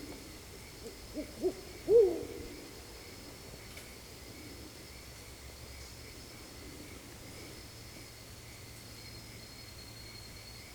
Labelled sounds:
Black-banded Owl (Strix huhula)